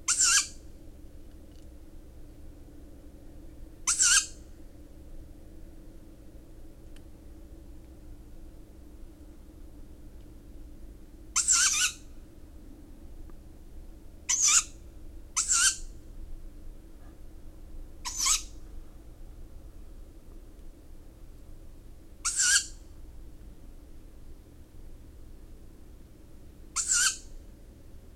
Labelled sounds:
Tawny Owl (Strix aluco)
- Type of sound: begging call